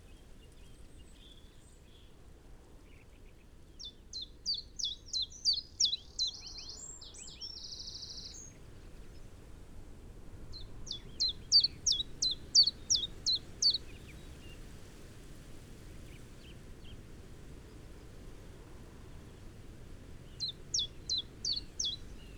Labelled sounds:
Common Chiffchaff (Phylloscopus collybita)
- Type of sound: song